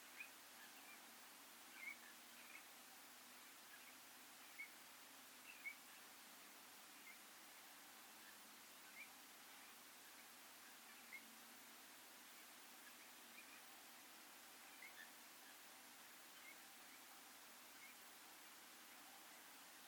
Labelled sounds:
Sandwich Tern (Thalasseus sandvicensis)
- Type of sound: nocturnal flight call